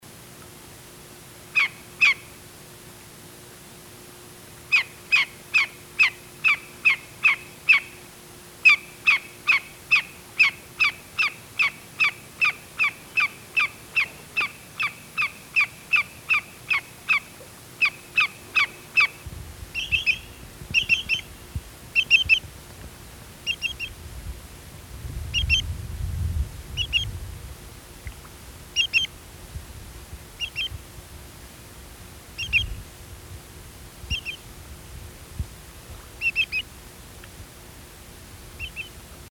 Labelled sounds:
Greater Yellowlegs (Tringa melanoleuca)
- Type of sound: call
- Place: Jujuy: 6 km S Laguna de Pozuelos, Argentina
- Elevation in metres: 3680
- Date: 2009-03-21 09:15
- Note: Tape ref. B 136-152, 154-158